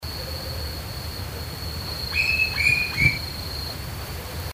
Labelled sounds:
Blond-crested Woodpecker (Celeus flavescens)
- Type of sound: song
- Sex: male
- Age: adult
- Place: Península de Andresito, departamento General Manuel Belgrano, Misiones, Argentina
- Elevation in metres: 240
- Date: 2022-09-05 17:30